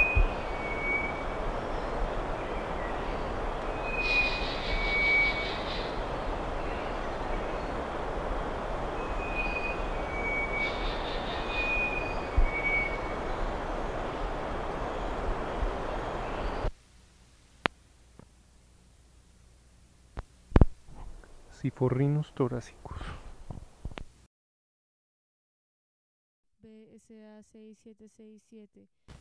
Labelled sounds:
Chestnut-breasted Wren (Cyphorhinus thoracicus)
- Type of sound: song